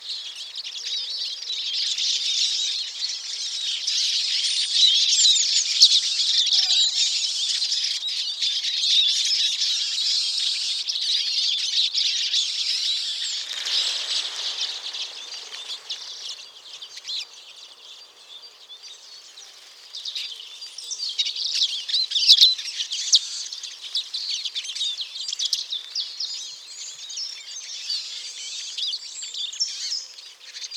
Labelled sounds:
Lesser Redpoll (Acanthis cabaret)
- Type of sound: alarm call, call, flight call, song
- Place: Arbonne-la-Forêt, Seine-et-Marne, Île-de-France, France
- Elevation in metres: 80
- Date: 2021-01-31 08:00